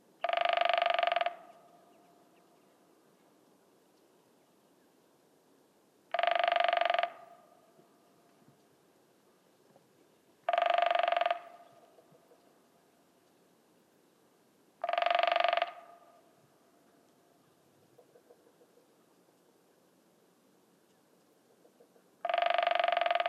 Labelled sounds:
Arizona Woodpecker (Leuconotopicus arizonae)
- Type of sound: drumming